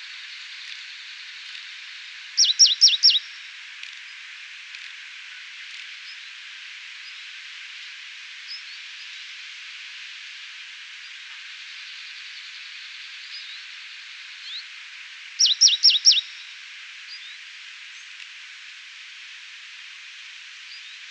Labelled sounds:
Dusky Warbler (Phylloscopus fuscatus)
- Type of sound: song